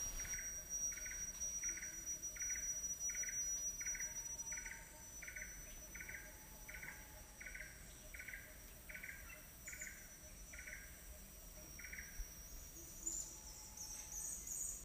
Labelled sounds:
Blue-eared Barbet (Psilopogon duvaucelii)
- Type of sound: call
- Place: Taman Negara National Park, Pahang, Malaysia
- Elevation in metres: 110
- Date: 2016-08-05 14:46